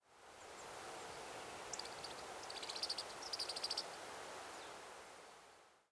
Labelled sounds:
Yellowhammer (Emberiza citrinella)
- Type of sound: call, flight call
- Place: Tychy, Tychy, śląskie, Poland
- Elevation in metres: 260
- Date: 2020-01-24 09:50
- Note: City park. High pass filter 2000 Hz 6 dB, ZOOM H1n